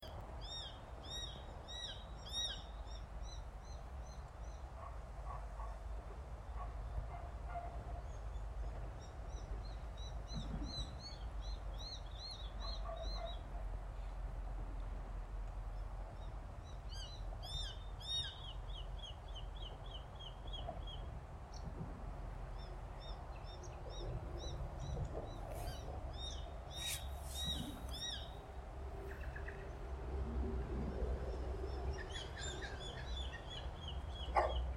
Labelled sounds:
Collared Sparrowhawk (Accipiter cirrocephalus)
- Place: Pascoe Vale South, Moreland City, Victoria, Australia
- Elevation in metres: 20
- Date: 2020-12-29 07:45
- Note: Several birds calling in trees beside the creek. The most prominent calls appear to be from an adult and the fainter calls from an immature bird(s)